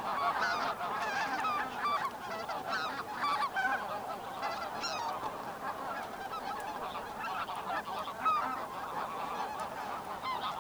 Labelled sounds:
Greater White-fronted Goose (Anser albifrons)
- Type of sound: call